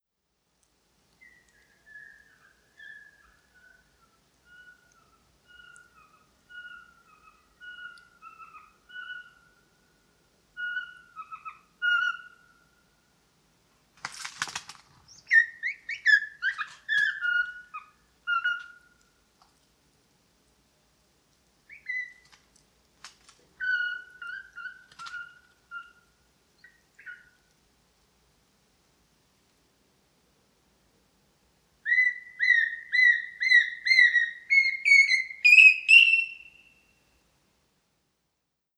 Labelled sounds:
Eurasian Pygmy Owl (Glaucidium passerinum)
- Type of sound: song
- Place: Bullmark, Umeå Municipality, Västerbotten County, Sweden
- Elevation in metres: 70
- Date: 2022-11-17 05:00